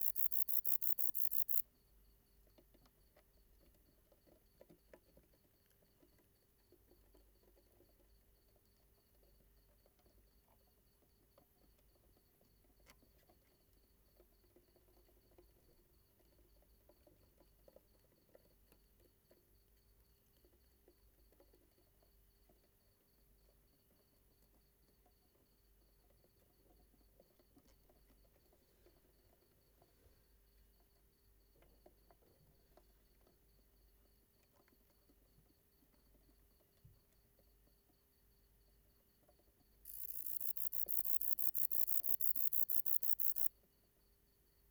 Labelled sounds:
Bicolorana bicolor
- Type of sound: calling song
- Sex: male
- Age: adult
- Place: Crimea, Aj-Petri at Yalta Yayla, Ukraine
- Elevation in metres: 1200
- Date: 2010-08-08 23:07
- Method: studio recording